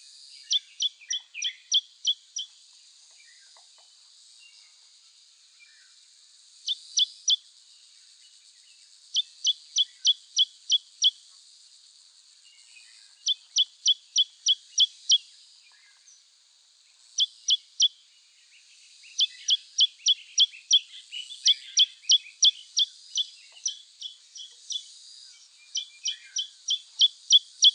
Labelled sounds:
Common Tailorbird (Orthotomus sutorius)
- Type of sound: song